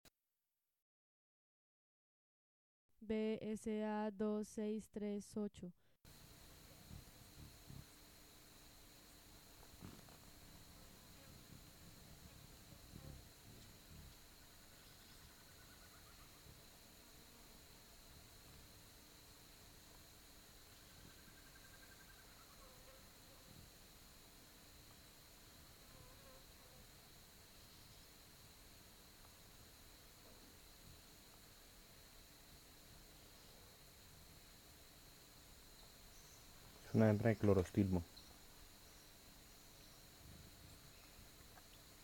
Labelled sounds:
Chiribiquete Emerald (Chlorostilbon olivaresi)
- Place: PNN Chiribiquete, río Mesay Puerto abeja, Colombia
- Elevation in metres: 350
- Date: 1999-01-06